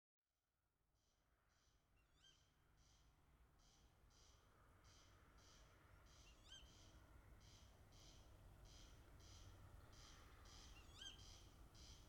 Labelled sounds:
Tawny Owl (Strix aluco)
- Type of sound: alarm call, call
- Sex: female
- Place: Gothenburg, Göteborg, Västra Götalands län, Sweden
- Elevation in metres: 10
- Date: 2015-06-12 00:30